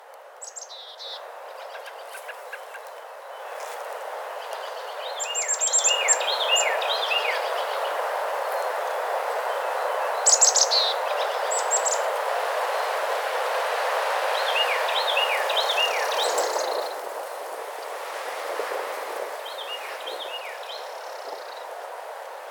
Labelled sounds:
Black-capped Chickadee (Poecile atricapillus)
- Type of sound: Chick-a-Dee, call
- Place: Sandy Hook, Monmouth Co., NJ, United States
- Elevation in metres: 0
- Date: 2020-02-28 08:00